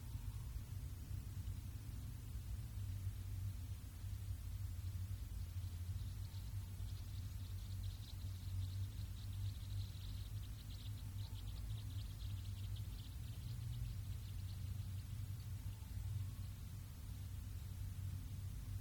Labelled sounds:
Red Crossbill (Loxia curvirostra)
- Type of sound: call, flight call
- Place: Uelzen (near Eimke), Niedersachsen, Germany
- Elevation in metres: 100
- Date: 2021-09-04 06:12